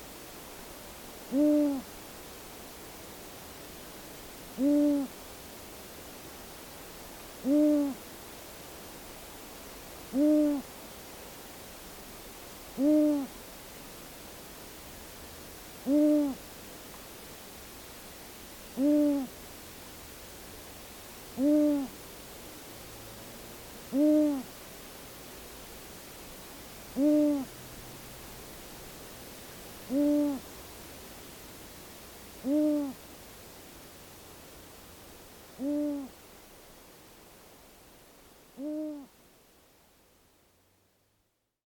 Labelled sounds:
Long-eared Owl (Asio otus)